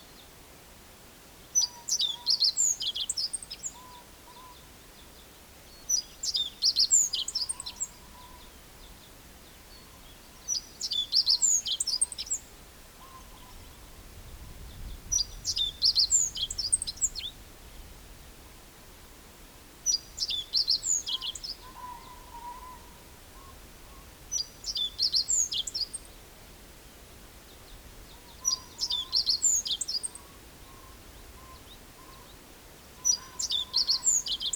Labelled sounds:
Meadow Bunting (Emberiza cioides)